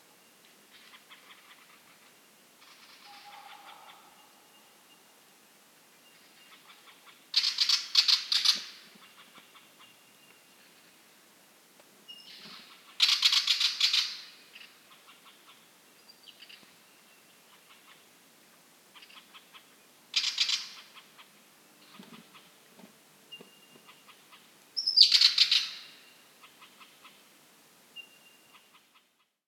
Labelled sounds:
Willie Wagtail (Rhipidura leucophrys)
- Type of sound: call